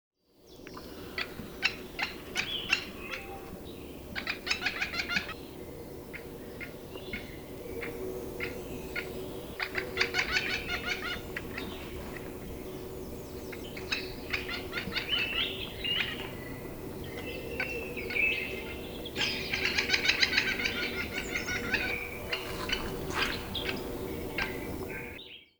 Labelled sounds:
White-backed Woodpecker (Dendrocopos leucotos)
- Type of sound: call
- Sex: male
- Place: Rotlia Stange, County of Hedmark, Norway
- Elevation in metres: 150
- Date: 2014-04-19 16:00